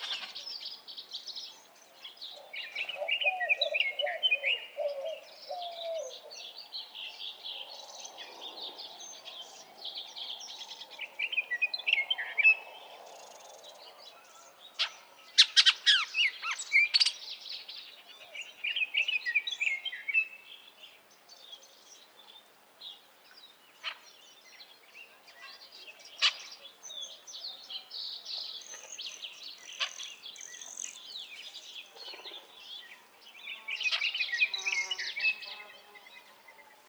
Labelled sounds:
Scott's Oriole (Icterus parisorum)